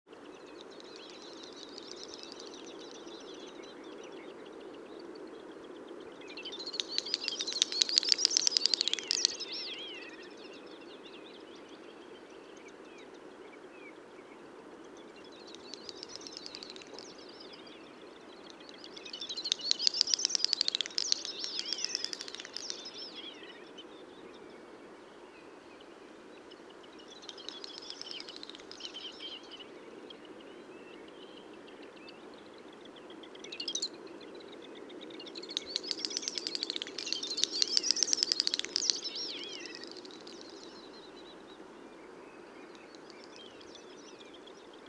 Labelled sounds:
Great Snipe (Gallinago media)
- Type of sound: display
- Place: Klimpfjäll, Lappland, Sweden
- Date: 2011-06-17 22:38
- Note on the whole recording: Display of several males